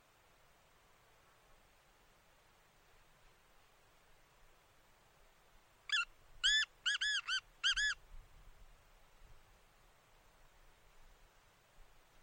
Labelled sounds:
Black Francolin (Francolinus francolinus)